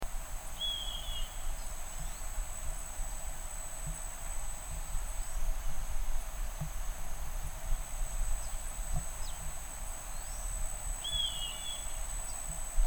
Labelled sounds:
Grey-lined Hawk (Buteo nitidus)
- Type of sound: song
- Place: Ramal Seringal Cachoeira, Xapuri, Acre, Brazil
- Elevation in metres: 260
- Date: 2013-06-24 06:30